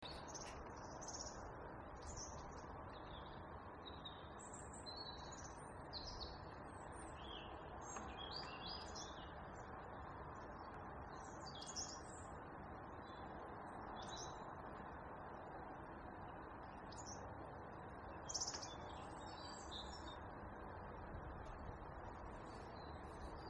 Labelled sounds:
European Serin (Serinus serinus)
- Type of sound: call
- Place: Monte de Santa Luzia, Viana do Castelo, Portugal
- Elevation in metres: 200
- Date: 2019-02-03 08:16